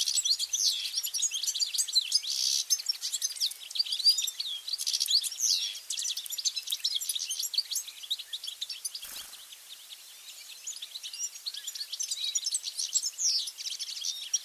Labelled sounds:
European Goldfinch (Carduelis carduelis)